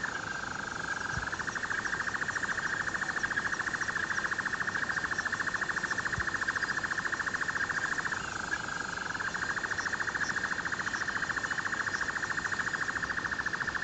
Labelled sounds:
Square-tailed Nightjar (Caprimulgus fossii)
- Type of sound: song